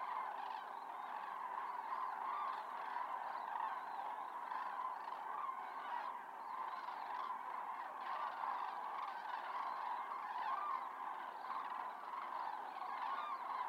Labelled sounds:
Common Crane (Grus grus)